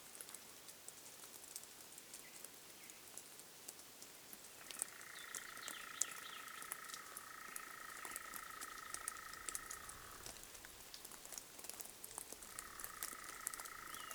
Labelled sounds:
European Nightjar (Caprimulgus europaeus)
- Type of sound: song